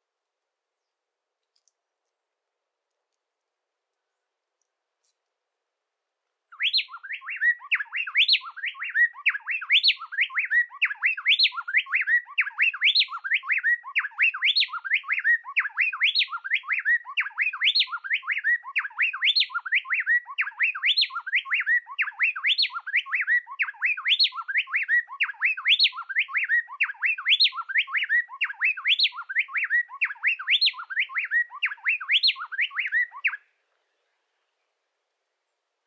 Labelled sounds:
Plain-tailed Wren (Pheugopedius euophrys)